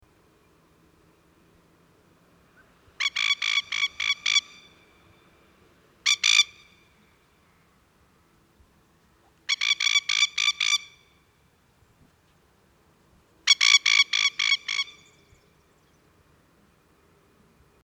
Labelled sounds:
Masked Lapwing (Vanellus miles)
- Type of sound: flight call
- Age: adult
- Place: Eugenana, Devonport City Council, Tasmania, Australia
- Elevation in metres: 30
- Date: 2020-06-11 10:30